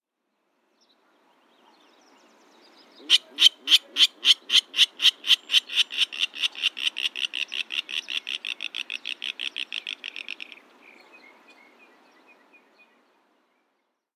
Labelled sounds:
Virginia Rail (Rallus limicola)
- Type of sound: call
- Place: Drakes Island, York County, Maine, United States
- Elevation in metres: 0
- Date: 2019-06-16 09:00